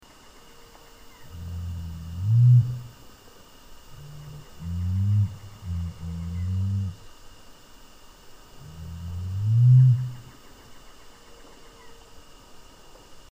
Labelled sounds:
Great Curassow (Crax rubra)
- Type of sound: song
- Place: Las Esquinas Rainforest Lodge, Puntarenas, Costa Rica
- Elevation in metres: 100
- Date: 2011-02-07 09:00
- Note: natural vocalization; I believe this is the full song, from a bird about 8m up in a tree